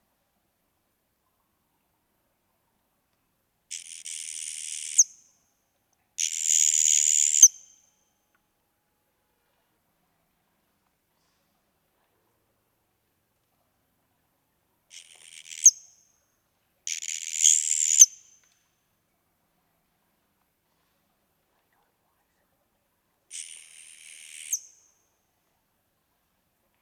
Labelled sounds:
Greater Sooty Owl (Tyto tenebricosa)
- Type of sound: call